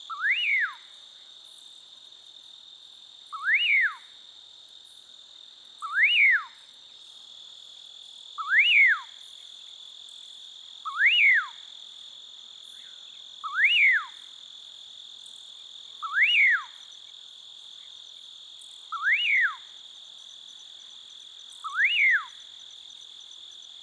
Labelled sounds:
Pauraque (Nyctidromus albicollis)
- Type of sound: song